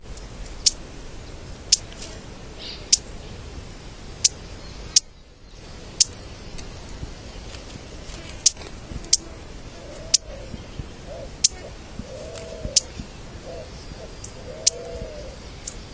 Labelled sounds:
Black-capped Warbling Finch (Microspingus melanoleucus)
- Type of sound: alarm call
- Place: Salto, Uruguay
- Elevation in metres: 50